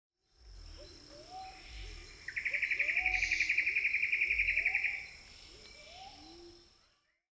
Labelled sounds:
Lewin's Honeyeater (Meliphaga lewinii)
- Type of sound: song
- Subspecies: amphochlora
- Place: Wooroonooran, Tablelands Regional, Queensland, Australia
- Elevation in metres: 700
- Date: 2020-01-18 08:00